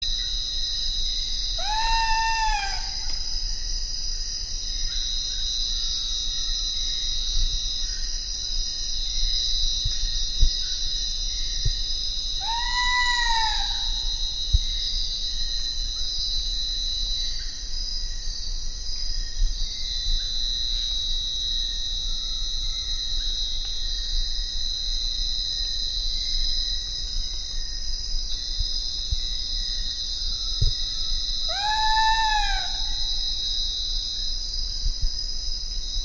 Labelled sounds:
Mottled Owl (Strix virgata)
- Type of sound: call
- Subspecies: borelliana
- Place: RPPN Estação Veracel, Porto Seguro, Bahia, Brazil
- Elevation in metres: 90
- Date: 2013-06-18 23:00